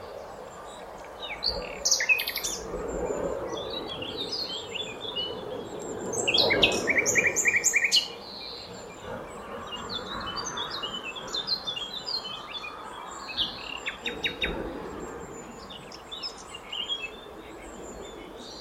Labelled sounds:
Common Nightingale (Luscinia megarhynchos)
- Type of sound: song